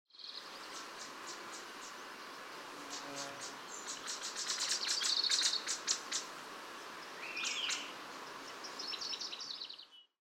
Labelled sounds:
Chestnut Thrush (Turdus rubrocanus)
- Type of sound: call
- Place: Beishan National Forest Park, Qinghai, China
- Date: 2019-07-06 16:00